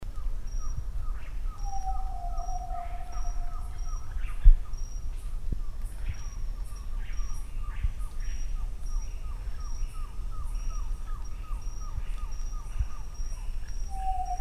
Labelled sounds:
Yellow-legged Tinamou (Crypturellus noctivagus)
- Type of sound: song
- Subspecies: noctivagus
- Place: Marliéria, Marliéria, Minas Gerais, Brazil
- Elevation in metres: 550
- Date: 2015-09-07 09:00